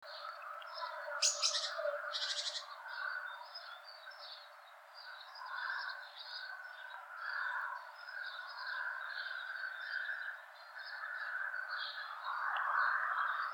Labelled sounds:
Carrion Crow (Corvus corone)
- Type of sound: call
- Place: Bobingen / Schwettinger -in Bayern, Germany
- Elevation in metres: 516
- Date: 2020-01-04 07:00